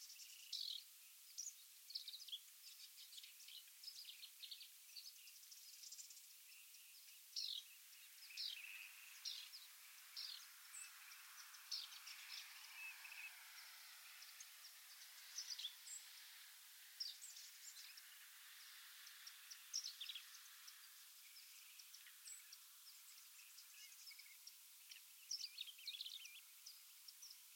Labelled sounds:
House Wren (Troglodytes aedon)